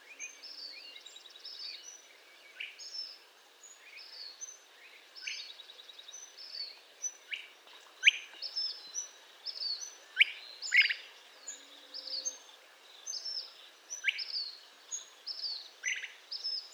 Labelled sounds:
Brown-crested Flycatcher (Myiarchus tyrannulus)